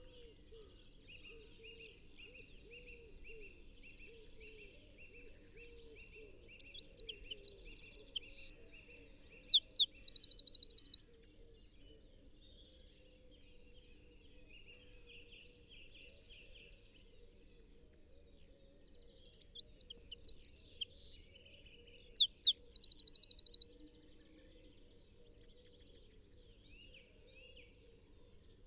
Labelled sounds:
Eurasian Wren (Troglodytes troglodytes)
- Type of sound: song